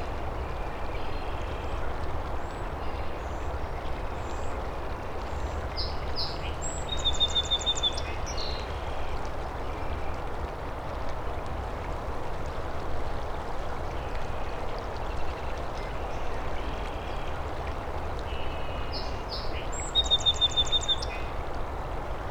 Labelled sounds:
Song Sparrow (Melospiza melodia)
- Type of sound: song